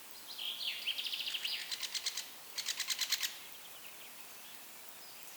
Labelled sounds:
Great Spotted Woodpecker (Dendrocopos major)
- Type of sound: alarm call, call
- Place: Grande-Rivière Château, Jura, Bourgogne-Franche-Comté, France
- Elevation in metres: 900
- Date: 2021-03-25 06:30